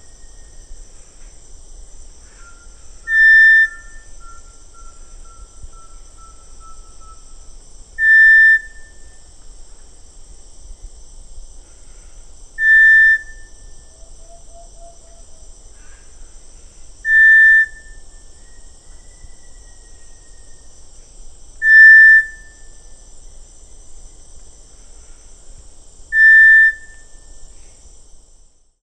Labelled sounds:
Cinereous Tinamou (Crypturellus cinereus)
- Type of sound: song